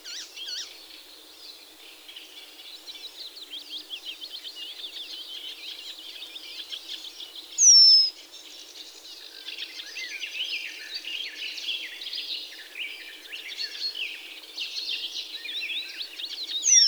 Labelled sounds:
Eurasian Penduline Tit (Remiz pendulinus)